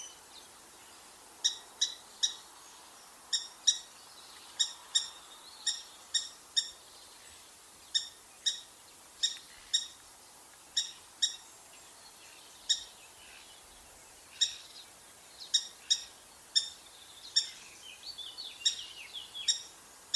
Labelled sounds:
Water Rail (Rallus aquaticus)
- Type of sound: alarm call